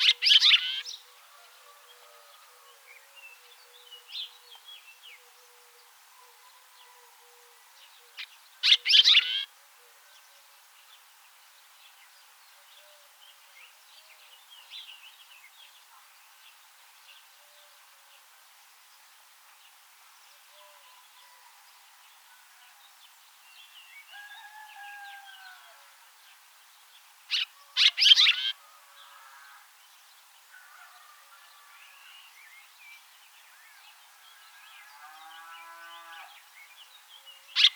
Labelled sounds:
Red-rumped Swallow (Cecropis daurica)
- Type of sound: song